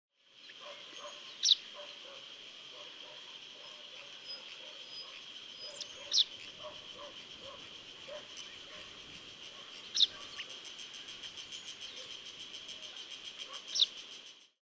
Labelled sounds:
Russet Sparrow (Passer cinnamomeus)
- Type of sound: call
- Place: Pangot, Uttarakhand, India
- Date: 2019-04-11 16:30
- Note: Calle of male bird